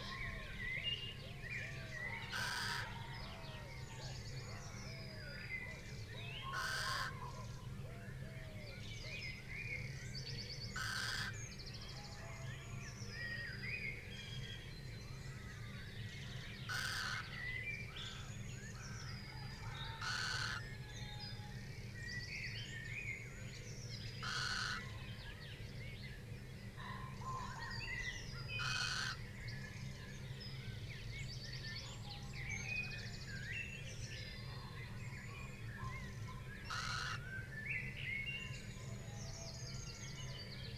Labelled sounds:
Little Owl (Athene noctua)
- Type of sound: call